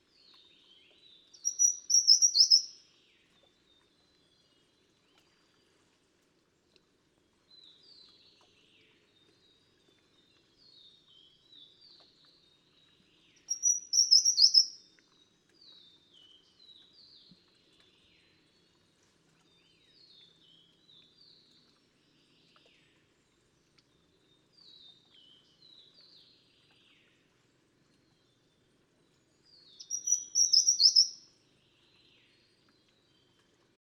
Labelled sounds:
Taiwan Cupwing (Pnoepyga formosana)
- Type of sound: song